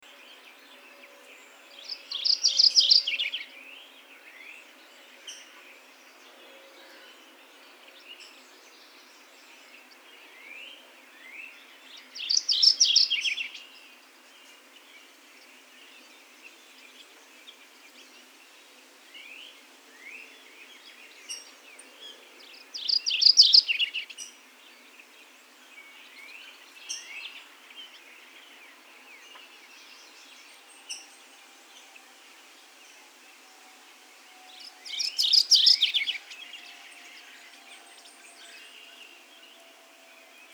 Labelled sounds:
Mourning Warbler (Geothlypis philadelphia)
- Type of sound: song
- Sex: male
- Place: Jon J Duerr Forest Preserve, Kane County, Illinois, United States
- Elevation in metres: 220
- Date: 2018-05-18 07:38